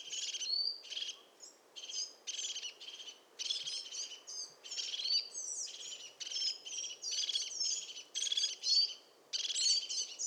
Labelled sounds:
European Crested Tit (Lophophanes cristatus)
- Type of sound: alarm call